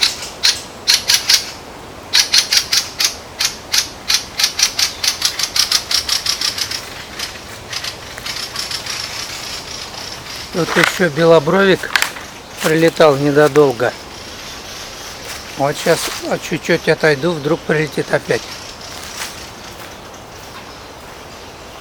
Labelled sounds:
Fieldfare (Turdus pilaris)
- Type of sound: alarm call